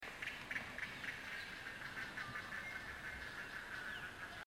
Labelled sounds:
Australasian Darter (Anhinga novaehollandiae)
- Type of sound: call
- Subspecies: novaehollandiae
- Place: Terranora, New South Wales, Australia
- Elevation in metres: 120
- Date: 2014-06-29 08:00
- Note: A bird calling from oyster leases